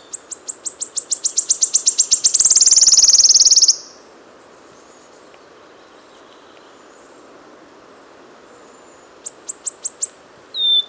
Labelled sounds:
Wood Warbler (Phylloscopus sibilatrix)
- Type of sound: song